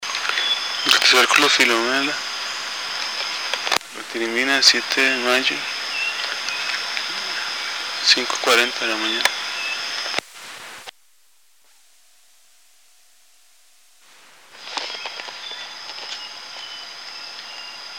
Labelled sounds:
Northern Nightingale-Wren (Microcerculus philomela)
- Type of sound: song
- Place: La Tirimbina Biological Station, La Virgen de Sarapiqui, Heredia, Costa Rica
- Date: 2006-05-07 5:40